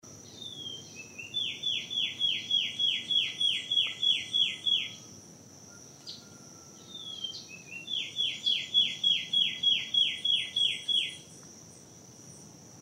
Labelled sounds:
Riverbank Warbler (Myiothlypis rivularis)
- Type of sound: song
- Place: Sitio Itabatatinga, Guarujá, São Paulo State, Brazil
- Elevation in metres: 20
- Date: 2019-01-23 07:00